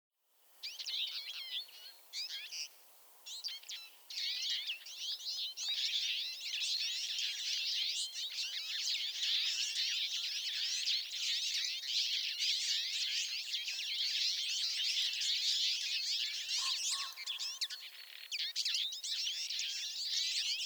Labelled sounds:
Twite (Linaria flavirostris)
- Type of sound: song
- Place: Stange, Hedmark, Norway
- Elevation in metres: 150
- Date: 2017-04-14 13:45
- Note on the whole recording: Flock of about 20 twites